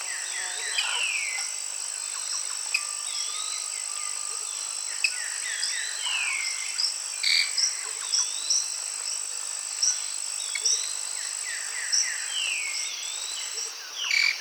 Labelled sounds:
Acre Tody-Tyrant (Hemitriccus cohnhafti)